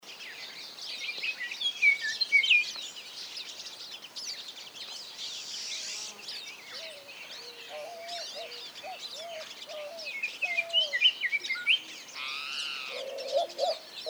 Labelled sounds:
Scott's Oriole (Icterus parisorum)
- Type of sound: song
- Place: Portal, Arizona, United States
- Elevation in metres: 1400
- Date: 2013-05-11 10:47